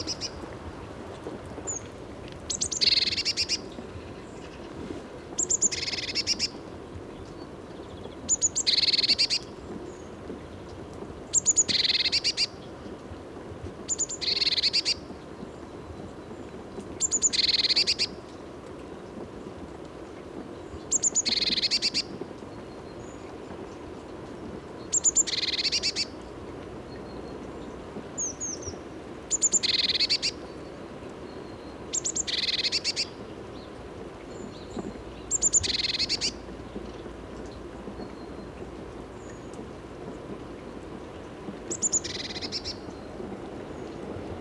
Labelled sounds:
Eurasian Blue Tit (Cyanistes caeruleus)
- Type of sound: call
- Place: Hägendorf, Olten, Solothurn, Switzerland
- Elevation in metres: 500
- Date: 2016-03-05 12:00